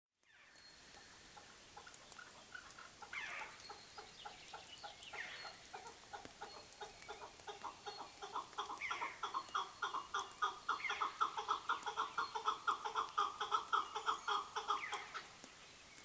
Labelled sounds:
Chukar Partridge (Alectoris chukar)
- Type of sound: song
- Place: Khakestar, Razavi Khorasan Province, Iran
- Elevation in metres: 1800
- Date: 2022-05-03 11:20